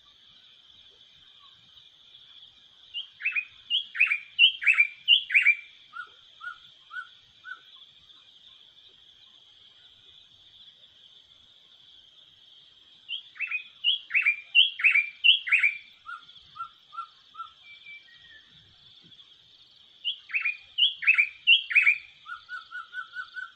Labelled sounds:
Rüppell's Robin-Chat (Cossypha semirufa)